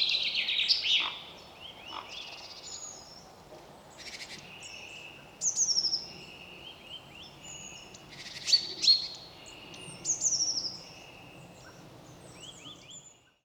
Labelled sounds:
Northern Raven (Corvus corax)